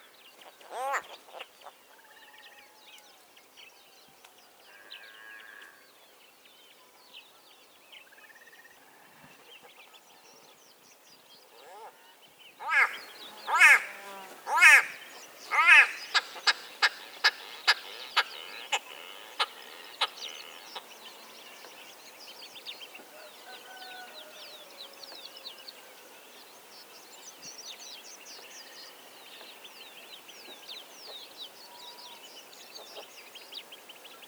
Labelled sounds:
White-bellied Go-away-bird (Crinifer leucogaster)
- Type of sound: call